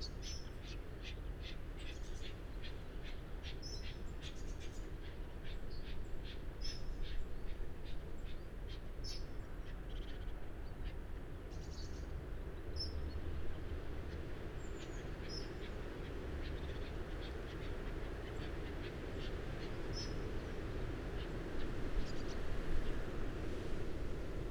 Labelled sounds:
Red-legged Partridge (Alectoris rufa)
- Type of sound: call